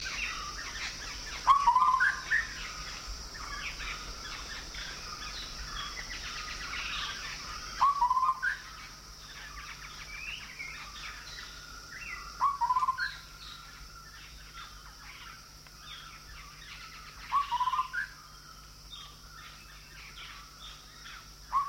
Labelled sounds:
Sri Lanka Scimitar Babbler (Pomatorhinus melanurus)
- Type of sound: song
- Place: Sinharaja, Sri Lanka